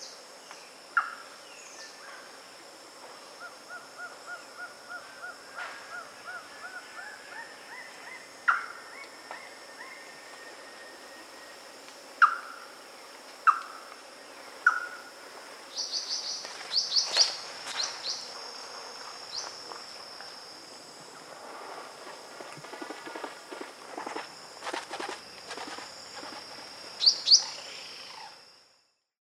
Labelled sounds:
Crinkle-collared Manucode (Manucodia chalybatus)
- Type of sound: call